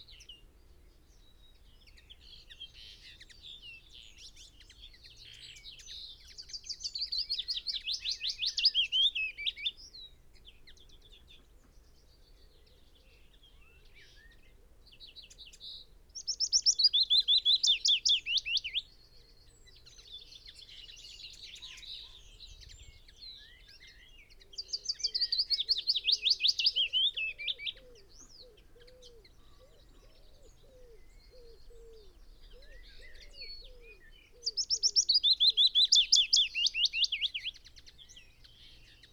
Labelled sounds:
Willow Warbler (Phylloscopus trochilus)
- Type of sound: song